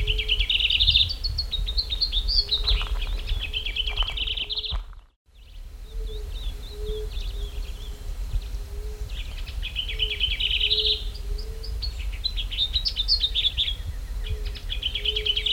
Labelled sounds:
Two-banded Warbler (Myiothlypis bivittata)
- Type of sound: duet